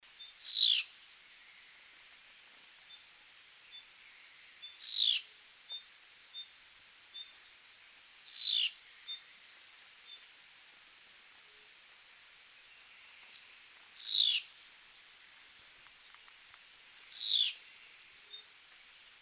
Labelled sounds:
Long-tailed Bush Warbler (Locustella caudata)
- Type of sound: call
- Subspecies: unknown
- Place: New Bataan, Compostela Valley, Davao Region, Philippines
- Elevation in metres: 1250
- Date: 2020-02-12 15:07